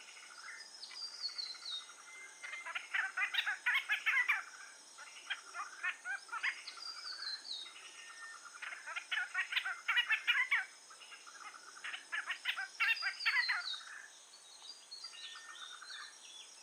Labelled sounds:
Swamp Palm Bulbul (Thescelocichla leucopleura)
- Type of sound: song